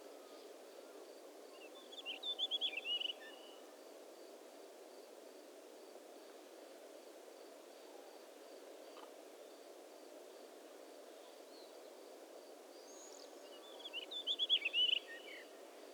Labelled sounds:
Blue Rock Thrush (Monticola solitarius)
- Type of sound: flight call, song
- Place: Le Rove, Bouches-du-Rhône, Provence-Alpes-Côte d'Azur, France
- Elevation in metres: 60
- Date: 2020-05-04 08:30